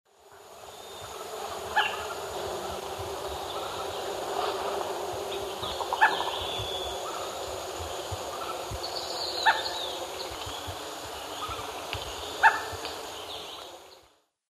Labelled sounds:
Pompadour Cotinga (Xipholena punicea)
- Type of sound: call
- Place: Loreto: Reserva Nacional Allpahuayo-Mishana, SSW of Iquitos, Peru
- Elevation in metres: 100
- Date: 2000-05-31 07:30